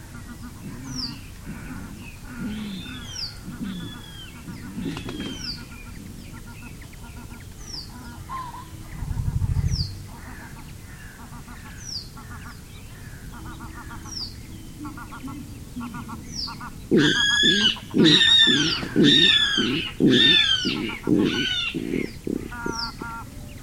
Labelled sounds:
Water Rail (Rallus aquaticus)
- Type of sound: call
- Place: Grystaviken, Enköping, Uppsala län, Sweden
- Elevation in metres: 0
- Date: 2017-04-15 04:00
- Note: Pig like screams and grunts. Note that the grunts sit in the frequency interval 200-400Hz and this is beyond most computer loudspeakers, so use headphones or HiFi equipment. SNR ≤33dB. Same recording site as XC364530